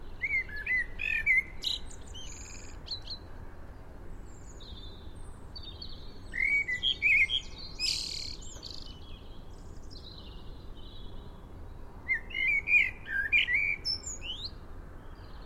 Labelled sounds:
Common Blackbird (Turdus merula)
- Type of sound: song
- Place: F44 - LA-CHAPELLE-SUR-ERDRE, center, France
- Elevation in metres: 30
- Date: 2016-01-01 07:00